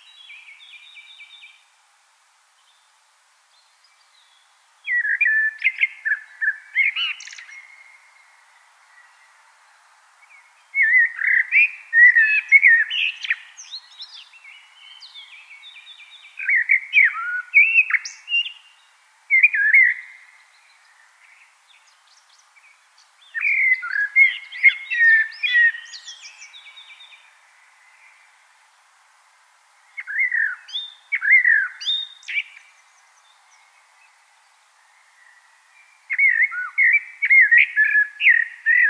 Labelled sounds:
Common Blackbird (Turdus merula)
- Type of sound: song